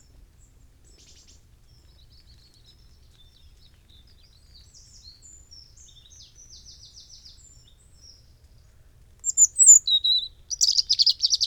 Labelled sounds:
European Robin (Erithacus rubecula)
- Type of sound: song